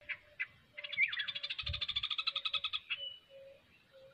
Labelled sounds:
Northern Brownbul (Phyllastrephus strepitans)
- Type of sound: call
- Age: adult
- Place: Mandegee farm, oloitoktok, Kenya
- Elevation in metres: 1500
- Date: 2022-04-21 9:26